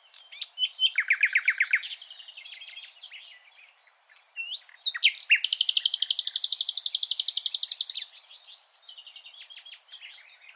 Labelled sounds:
Common Nightingale (Luscinia megarhynchos)
- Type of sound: song